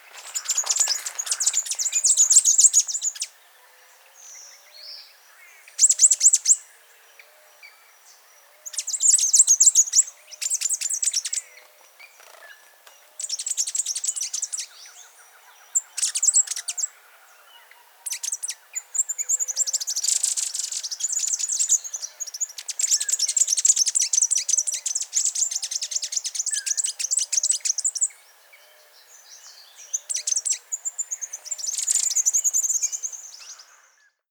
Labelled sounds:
White-eared Conebill (Conirostrum leucogenys)
- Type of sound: song
- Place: Mana Dulce, Cundinamarca, Colombia
- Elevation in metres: 380
- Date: 2020-03-04 07:30
- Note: same ind. as XC533992